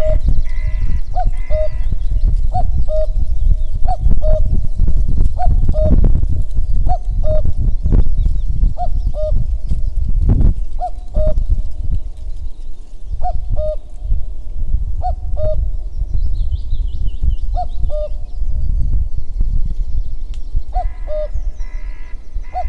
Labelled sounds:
Common Cuckoo (Cuculus canorus)
- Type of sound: song